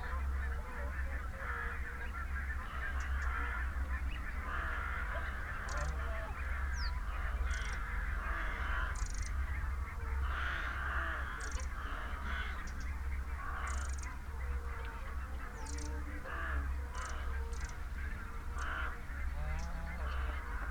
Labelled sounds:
Rook (Corvus frugilegus)